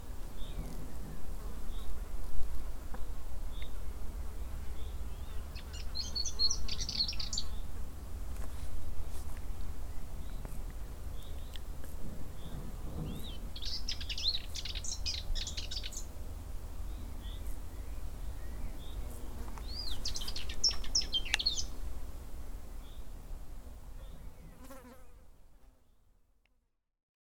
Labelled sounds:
Eastern Subalpine Warbler (Curruca cantillans)
- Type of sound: song